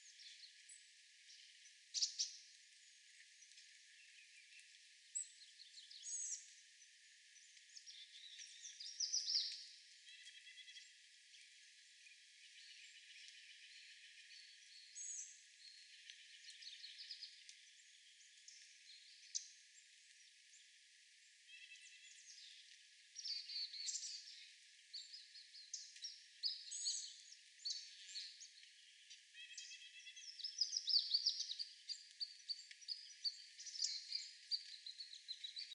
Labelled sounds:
Red-faced Warbler (Cardellina rubrifrons)
- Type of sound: song